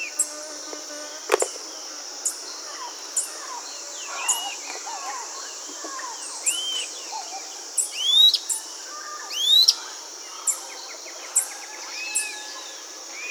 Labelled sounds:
Zimmer's Flatbill (Tolmomyias assimilis)
- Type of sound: song